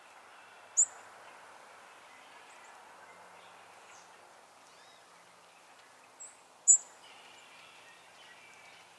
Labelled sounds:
White-crowned Sparrow (Zonotrichia leucophrys)
- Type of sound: flight call
- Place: Greenlee Wildlife Preserve (near Lafayette), Boulder County, Colorado, United States
- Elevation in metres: 1600
- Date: 2021-10-17 07:52
- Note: Flight calls of an adult Gambel's White-crowned Sparrow, Z. l. gambelii. Note also the weak American Tree Sparrow flight calls at the 6.2 sec. mark. Note: This may be the same White-crowned Sparrow as in XC681255